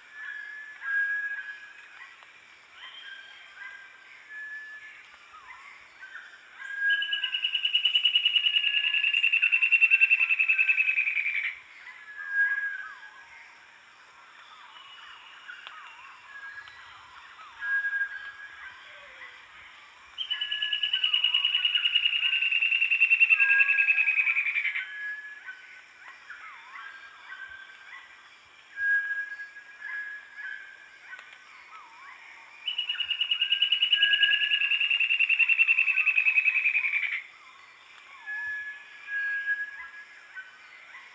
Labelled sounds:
White-browed Antbird (Myrmoborus leucophrys)